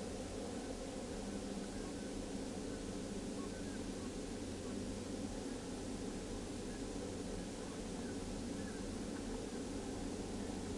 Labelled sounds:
Common Scoter (Melanitta nigra)
- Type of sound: nocturnal flight call